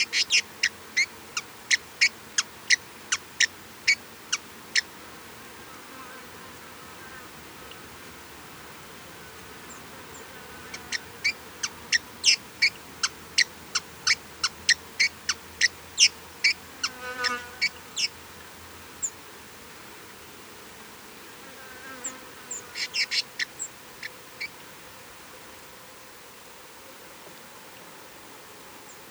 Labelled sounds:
Hooded Visorbearer (Augastes lumachella)
- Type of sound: song